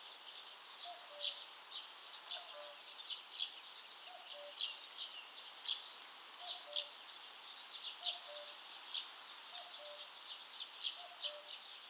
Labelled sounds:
Eurasian Tree Sparrow (Passer montanus)